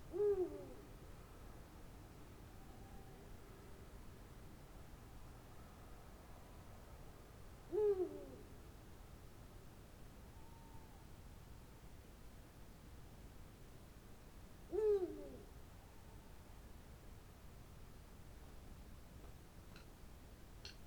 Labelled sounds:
Eurasian Eagle-Owl (Bubo bubo)
- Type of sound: song